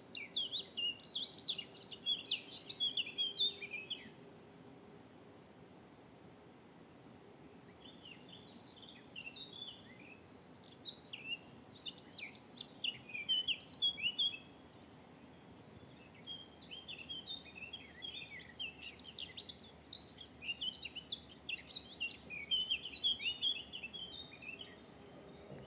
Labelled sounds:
Eurasian Blackcap (Sylvia atricapilla)